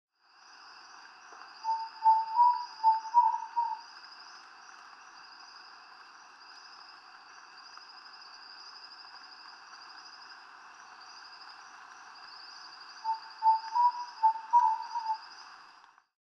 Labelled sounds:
Spotted Antpitta (Hylopezus macularius)
- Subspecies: macularius